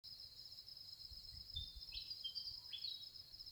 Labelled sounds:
Willie Wagtail (Rhipidura leucophrys)
- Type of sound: call, song
- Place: Tolga, Queensland, Australia
- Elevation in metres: 760
- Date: 2018-12-11 21:30